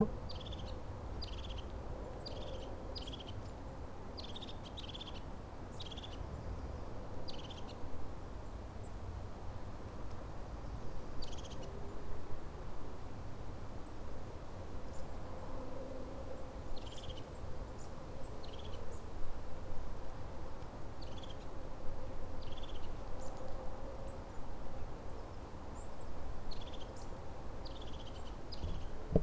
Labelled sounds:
European Crested Tit (Lophophanes cristatus)
- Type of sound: call, song
- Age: adult
- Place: Mata da Machada, Portugal
- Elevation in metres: 10
- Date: 2023-03-17 15:10